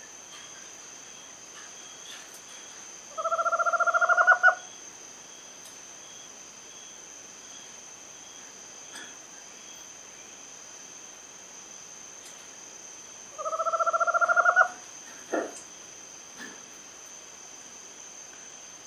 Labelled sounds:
Tropical Screech Owl (Megascops choliba)
- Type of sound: song